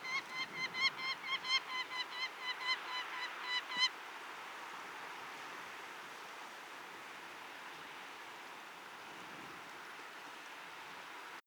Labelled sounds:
Peregrine Falcon (Falco peregrinus)
- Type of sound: call
- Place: Allaikhovsky District, Sakha Republic, Russian Federation
- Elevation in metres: 10
- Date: 2017-07-08 14:00